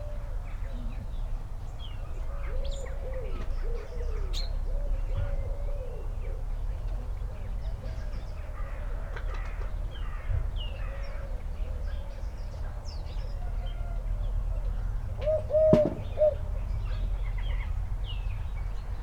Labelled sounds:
Eurasian Collared Dove (Streptopelia decaocto)